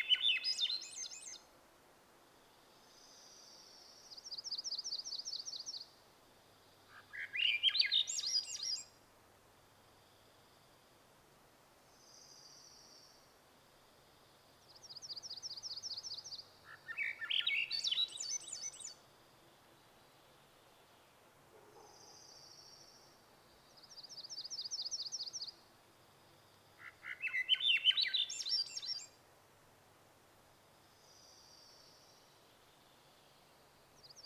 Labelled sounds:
Swainson's Thrush (Catharus ustulatus)